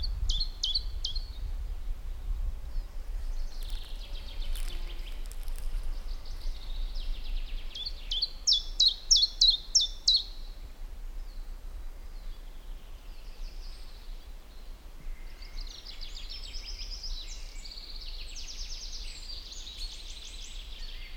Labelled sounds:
Common Chiffchaff (Phylloscopus collybita)
- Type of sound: song